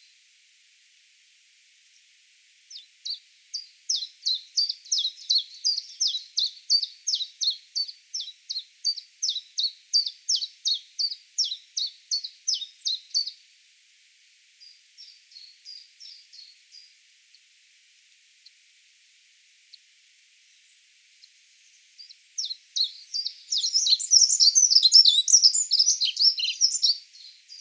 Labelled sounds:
Common Chiffchaff (Phylloscopus collybita)
- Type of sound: song